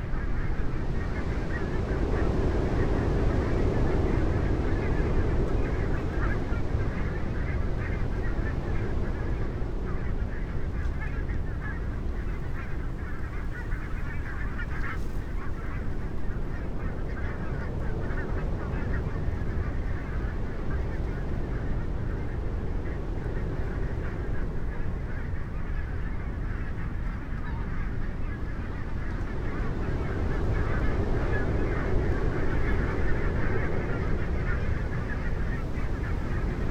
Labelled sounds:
Barnacle Goose (Branta leucopsis)